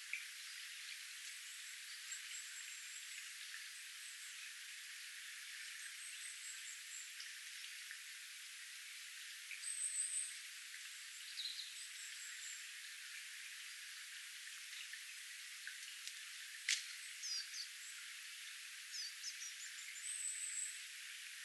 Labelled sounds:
Goldcrest (Regulus regulus)
- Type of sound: call